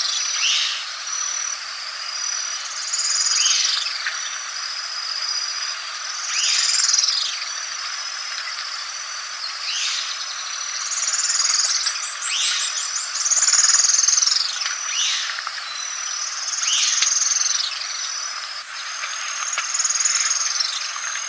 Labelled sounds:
Olive Spinetail (Cranioleuca obsoleta)
- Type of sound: song